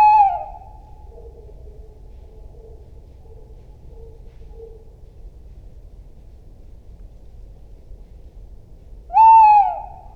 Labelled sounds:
Tawny Owl (Strix aluco)
- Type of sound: song